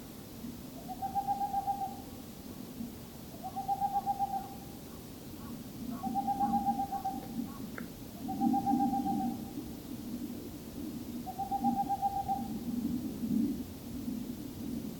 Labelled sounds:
Boreal Owl (Aegolius funereus)
- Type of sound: song
- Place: Bütgenbach, Liège, Wallonie, Belgium
- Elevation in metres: 600
- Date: 2017-04-09 21:45
- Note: Not exact location for the birds safety